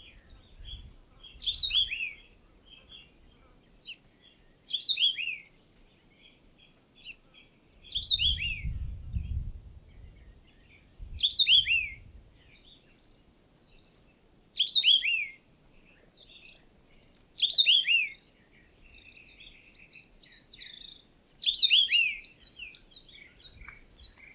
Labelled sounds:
Cuban Vireo (Vireo gundlachii)
- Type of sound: song